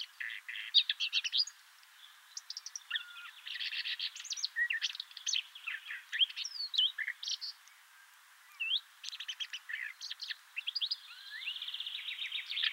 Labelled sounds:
Common Whitethroat (Curruca communis)